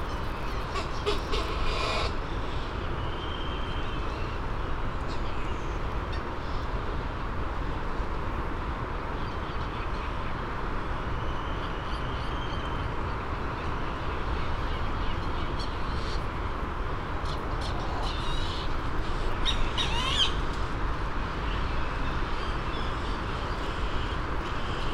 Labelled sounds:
Bonin Petrel (Pterodroma hypoleuca)